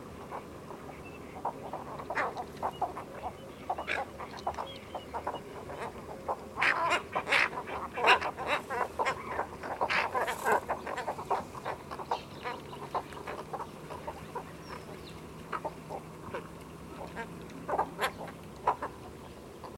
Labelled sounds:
Western Cattle Egret (Bubulcus ibis)
- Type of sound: call